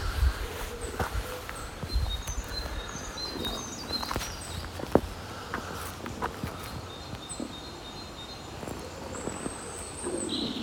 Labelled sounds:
Goldcrest (Regulus regulus)
- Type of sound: song